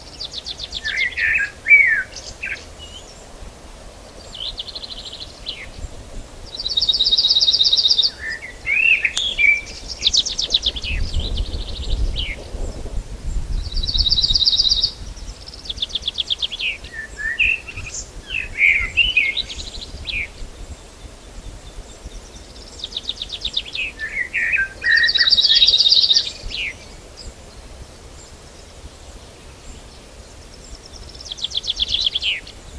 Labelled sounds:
Cirl Bunting (Emberiza cirlus)
- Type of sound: song